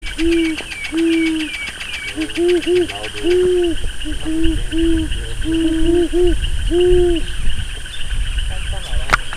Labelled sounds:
Great Horned Owl (Bubo virginianus)
- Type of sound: song
- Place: Porto Jofre, Poconé, Mato Grosso, Brazil
- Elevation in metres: 110
- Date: 2019-08-16 13:30